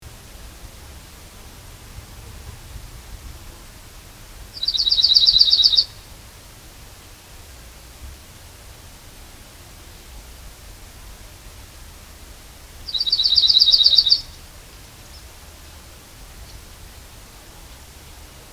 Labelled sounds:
Cirl Bunting (Emberiza cirlus)
- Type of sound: song
- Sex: male
- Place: Kozi moghili, Strelcha, Pazardzhik Province, Bulgaria
- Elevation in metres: 650
- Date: 2015-06-28 19:23
- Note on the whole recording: 2 types of calls, 56 phrases. A longer version is to come